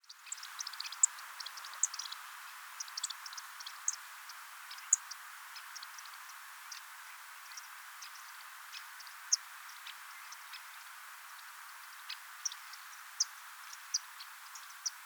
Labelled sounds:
Yellowhammer (Emberiza citrinella)
- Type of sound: call, flight call
- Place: Vuosaari, Helsinki, Uusimaa, Finland
- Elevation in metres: 40
- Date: 2021-10-30 08:40
- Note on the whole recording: Several different calls from a flock of Yellowhammers